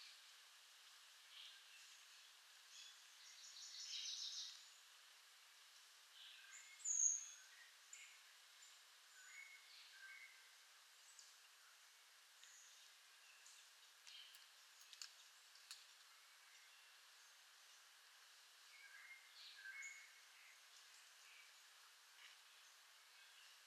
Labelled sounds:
Brown Creeper (Certhia americana)